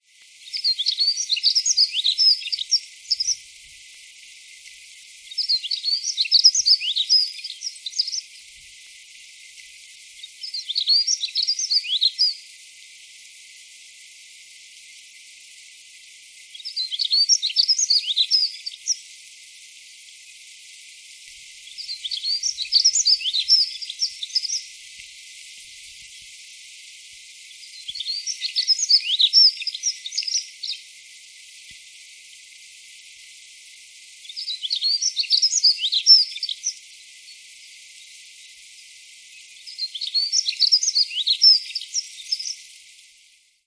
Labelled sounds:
Dunnock (Prunella modularis)
- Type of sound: song
- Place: Gothenburg, Gothenburg Municipality, Västra Götaland County, Sweden
- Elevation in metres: 10
- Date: 2024-03-28 08:30
- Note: high-pass filter 2000Hz 6 dB noise reduction